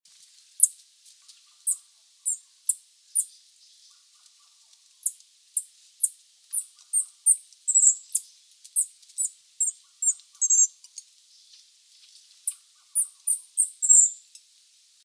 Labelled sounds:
Madagascar Yellowbrow (Crossleyia xanthophrys)
- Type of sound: call
- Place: Anjozorobe, Mananara Lodge, Madagascar
- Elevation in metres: 1300
- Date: 2012-11-17